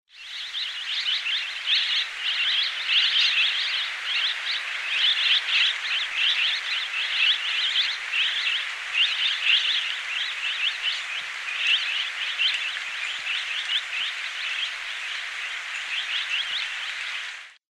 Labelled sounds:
Barred Parakeet (Bolborhynchus lineola)
- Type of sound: flight call
- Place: Colonia Tovar area, Aragua 1800 -, Venezuela
- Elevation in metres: 2200
- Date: 1996-06-30 17:30